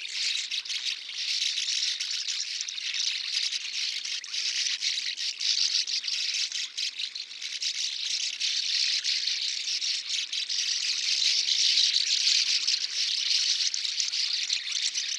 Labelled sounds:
Pale Martin (Riparia diluta)